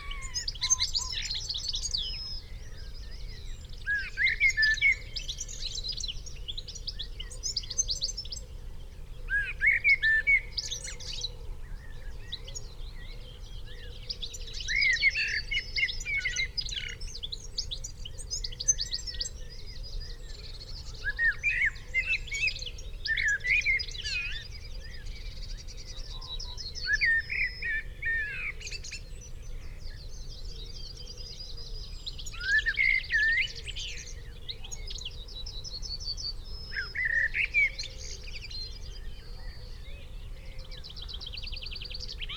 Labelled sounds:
European Goldfinch (Carduelis carduelis)